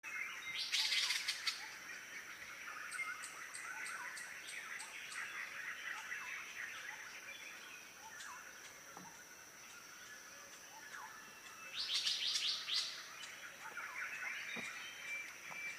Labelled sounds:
Pink-footed Puffback (Dryoscopus angolensis)
- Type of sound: alarm call, call
- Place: Quitende, Quitexe, Uíge Province, Angola
- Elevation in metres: 650
- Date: 2019-09-24 07:00
- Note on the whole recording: Recorded in a selectively logged primary rainforest